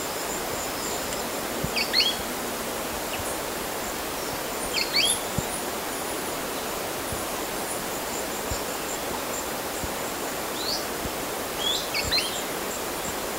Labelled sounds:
Sooty-fronted Spinetail (Synallaxis frontalis)
- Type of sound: song